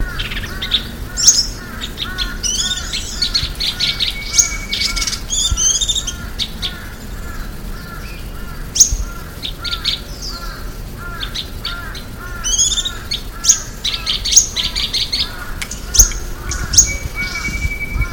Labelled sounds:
Greyish-crowned Leafbird (Chloropsis lazulina)
- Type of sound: imitation
- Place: Hong Kong, China
- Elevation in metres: 200
- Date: 2020-10-17 11:30
- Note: Mimicking Swinhoe's White-eye